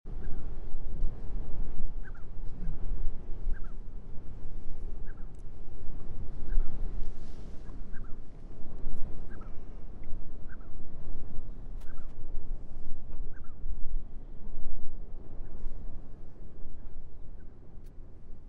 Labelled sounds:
Spotted Sandgrouse (Pterocles senegallus)
- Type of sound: flight call
- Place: Gleb Jdiane, Western Sahara, Morocco
- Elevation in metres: 60
- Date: 2017-03-13 09:30
- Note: Flight calls from a pair that had been visiting a watering area